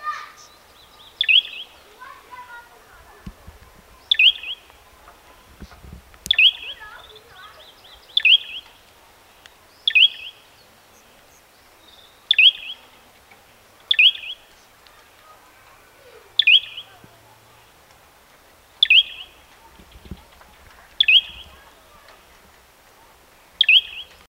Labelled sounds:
Singing Cisticola (Cisticola cantans)
- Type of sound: song